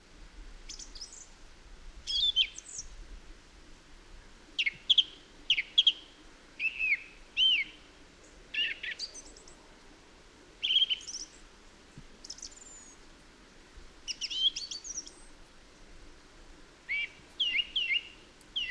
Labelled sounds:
Song Thrush (Turdus philomelos)
- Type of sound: aberrant, song
- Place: Ale Municipality, Västra Götalands län, Sweden
- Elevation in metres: 130
- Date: 2020-03-26 18:30